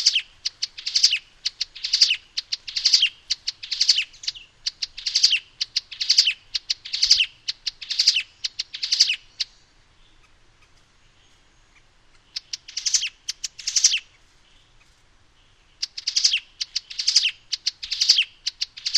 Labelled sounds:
Red-tailed Vanga (Calicalicus madagascariensis)
- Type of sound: call